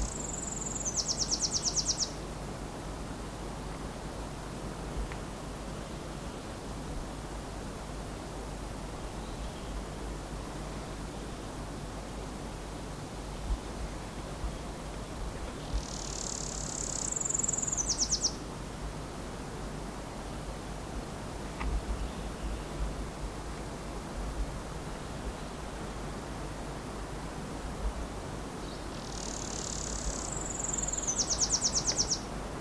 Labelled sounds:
Sichuan Leaf Warbler (Phylloscopus forresti)
- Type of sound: song
- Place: Jiuzhaigou, China
- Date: 1999-05-25
- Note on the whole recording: Previously published on AVoCet as AV5413. Certainty: less than 100%. ID determined by: has a very strong broad bright coronal stripe [Ed.: needs verification given taxonomic and ID issues surrounding this group; actually very closely matches P. pulcher XC 19951]. GPS: xeno-canto. Habitat: This bird is calling in the understorey of rather fairly open tall primeval spruce forest